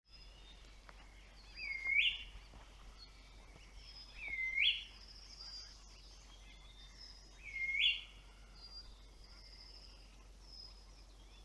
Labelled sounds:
Chestnut-crowned Laughingthrush (Trochalopteron erythrocephalum)
- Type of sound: call
- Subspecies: nigrimentum
- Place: Loleygaon, West Bengal, India
- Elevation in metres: 1700
- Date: 2018-04-15 06:35